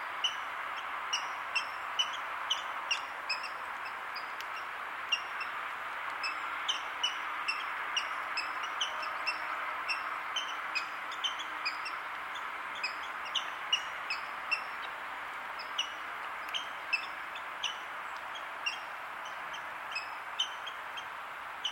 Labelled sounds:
Water Rail (Rallus aquaticus)
- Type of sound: call